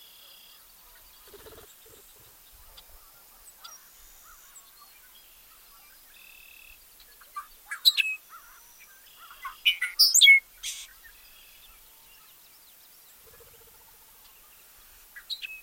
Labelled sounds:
Bobolink (Dolichonyx oryzivorus)
- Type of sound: song